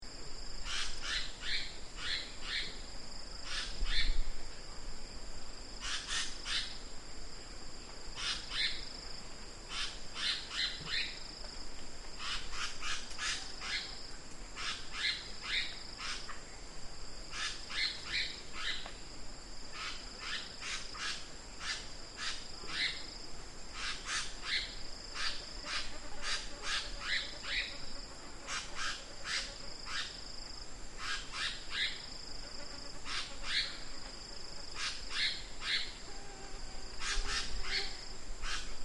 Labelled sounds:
White-necked Thrush (Turdus albicollis)
- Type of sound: call
- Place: Manu Learning Center, Madre de Dios, Peru
- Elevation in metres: 500
- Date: 2011-06-07 12:04
- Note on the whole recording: same session as XC122597, in advanced secondary forest